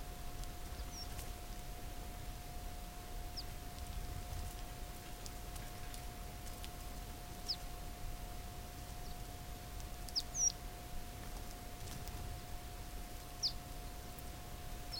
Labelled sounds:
Grey-crowned Rosy Finch (Leucosticte tephrocotis)
- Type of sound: call